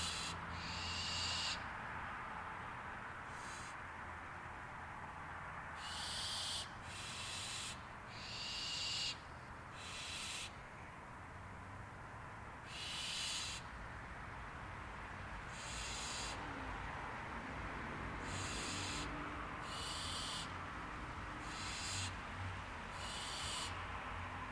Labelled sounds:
Western Barn Owl (Tyto alba)